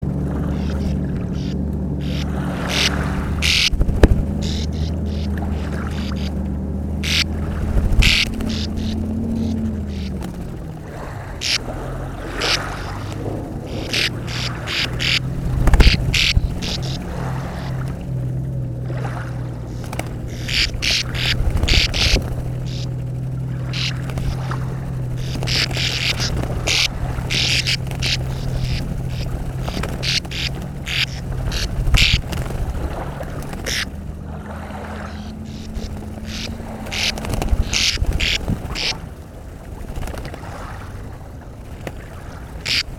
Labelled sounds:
Sand Martin (Riparia riparia)
- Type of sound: alarm call, call, flight call, song
- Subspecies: riparia
- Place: Morgaushskiy Rayon, Chuvashia, Russian Federation
- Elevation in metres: 60
- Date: 2020-06-18 13:00